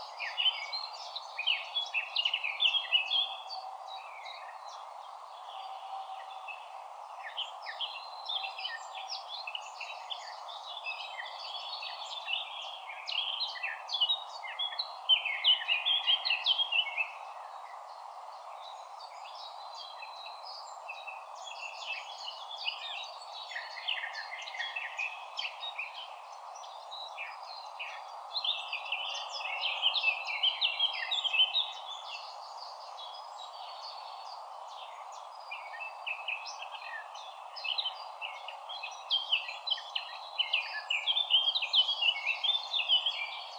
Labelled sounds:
Eurasian Blackcap (Sylvia atricapilla)
- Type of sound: song